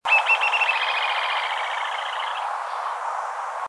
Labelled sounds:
Rufous-tailed Jacamar (Galbula ruficauda)
- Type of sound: song
- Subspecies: rufoviridis
- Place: Fazenda Angelim, Ubatuba SP, Brazil
- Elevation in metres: 60
- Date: 1999-10-09 00:00